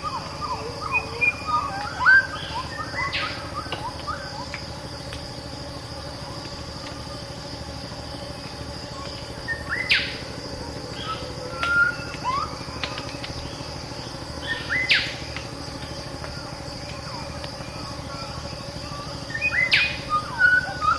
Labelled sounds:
Arafura Shrikethrush (Colluricincla megarhyncha)
- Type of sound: song